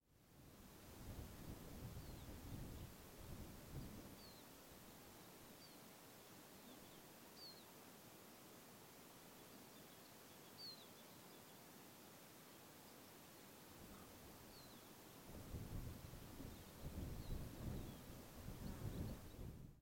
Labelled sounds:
Eurasian Siskin (Spinus spinus)
- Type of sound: call, flight call
- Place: Cabranosa, Sagres, Vila do Bispo, Faro, Portugal
- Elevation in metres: 60
- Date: 2021-10-24 08:30